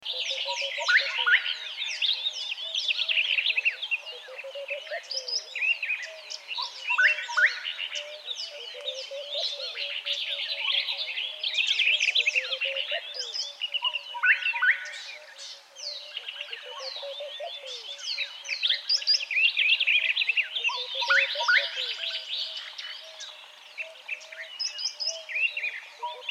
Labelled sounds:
Gorgeous Bushshrike (Telophorus viridis)
- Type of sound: song
- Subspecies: quadricolor
- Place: Mkhuze Game Reserve, Kwazulu-Natal, South Africa
- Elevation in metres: 120
- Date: 2019-11-06 06:17